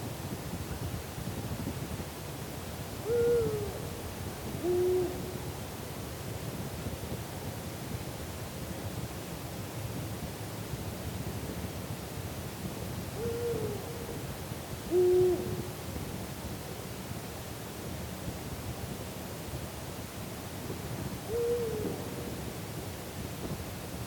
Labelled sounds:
Eurasian Eagle-Owl (Bubo bubo)
- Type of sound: song